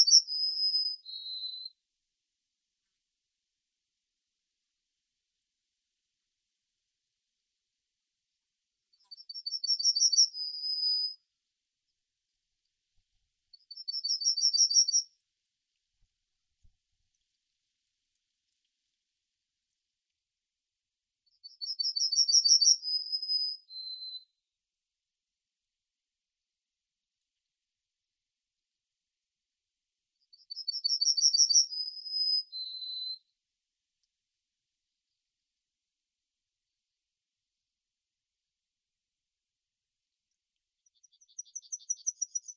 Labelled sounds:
Yellowhammer (Emberiza citrinella)
- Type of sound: song